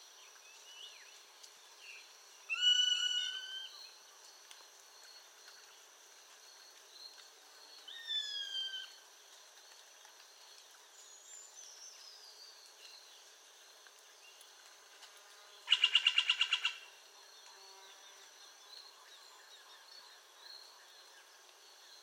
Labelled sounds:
Steller's Jay (Cyanocitta stelleri)
- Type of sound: call
- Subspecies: diademata
- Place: Mesa El Campanero, Yécora, Sonora, Mexico
- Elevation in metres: 2100
- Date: 2019-07-29 05:55
- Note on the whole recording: not seen; apparently imitating raptors plus a few regular calls; more than one bird